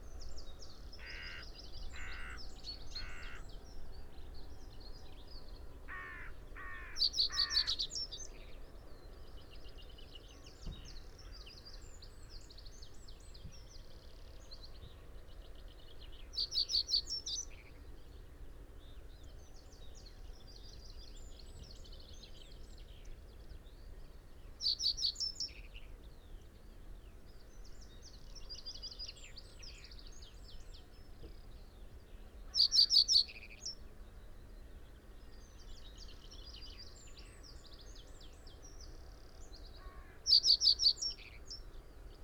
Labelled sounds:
Common Reed Bunting (Emberiza schoeniclus)
- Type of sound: song